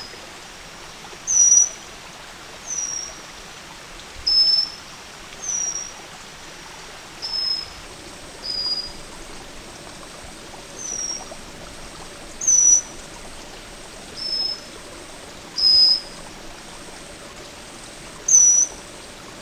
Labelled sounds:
Pygmy Cupwing (Pnoepyga pusilla)
- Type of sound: song